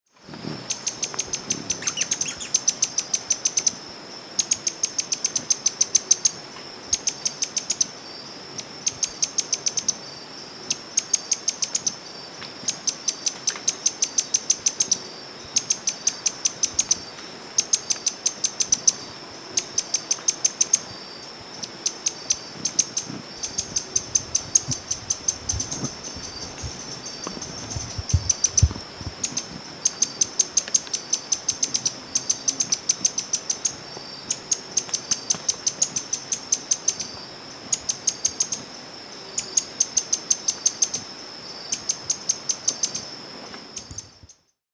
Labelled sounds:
Black Inca (Coeligena prunellei)
- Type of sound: call
- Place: RNA Reinita Cielo Azul, San Vicente de Chucurí, Santander, Colombia, 1900m, N
- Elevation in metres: 1900
- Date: 2011-01-31 16:30
- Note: At feeder